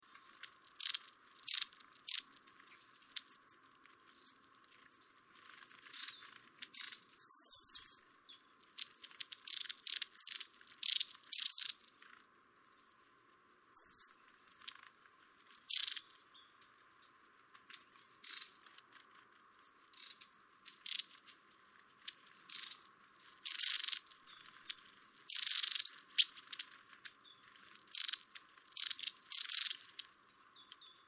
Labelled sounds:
Long-tailed Tit (Aegithalos caudatus)
- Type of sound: call
- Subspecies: caudatus
- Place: Källedalen, Fröstorp, Tibro, Västergötland, Sweden
- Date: 2008-02-18
- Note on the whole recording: Calls from a flock at feeder